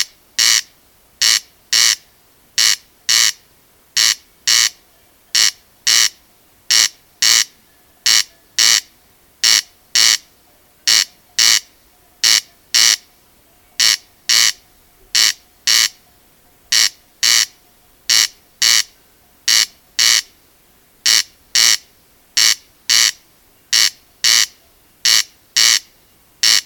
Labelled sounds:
Corn Crake (Crex crex)
- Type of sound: song